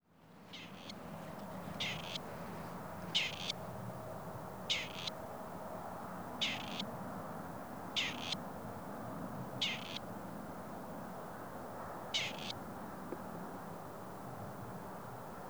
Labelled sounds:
Grey Partridge (Perdix perdix)
- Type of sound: song
- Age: adult
- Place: Ludwigsburg (near Markgröningen), Stuttgart, Baden-Württemberg, Germany
- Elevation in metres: 320
- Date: 2023-03-03 18:46
- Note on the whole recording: Schönbühlhof: Feldflur 1 Re-BW-238 / SNW_22 (MsB-Re). Volume +30 dB. Recording set Monitoring seltener Brutvögel - Rebhuhn Perdix perdix